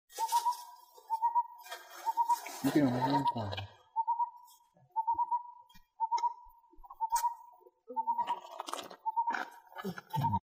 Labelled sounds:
Lineated Barbet (Psilopogon lineatus)
- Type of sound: call
- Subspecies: hodgsoni
- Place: Lan Sak, Uthai Thani, Thailand
- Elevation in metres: 220
- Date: 2011-08-07 09:30